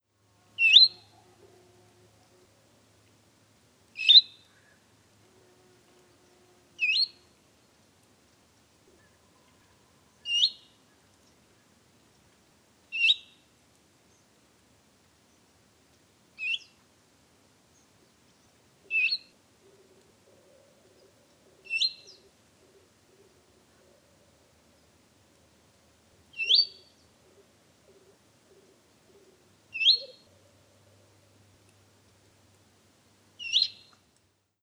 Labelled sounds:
Willow Warbler (Phylloscopus trochilus)
- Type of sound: call
- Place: Kåddis, Umeå, Västerbottens län, Sweden
- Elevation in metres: 60
- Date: 2022-08-14 06:00